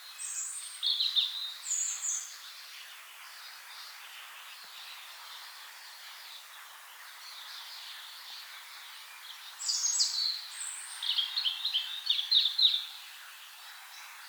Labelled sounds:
European Robin (Erithacus rubecula)
- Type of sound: song